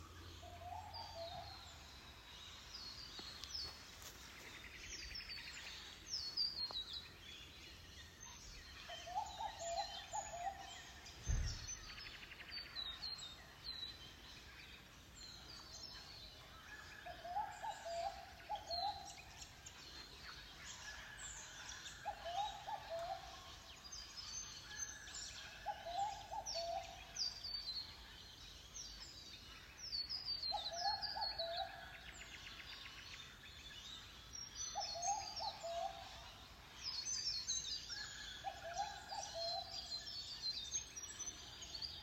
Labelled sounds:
Bar-shouldered Dove (Geopelia humeralis)
- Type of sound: call
- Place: Peak Crossing, City of Ipswich, Queensland, Australia
- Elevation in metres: 70
- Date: 2022-08-26 07:00
- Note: The bird calls a number of times in the recording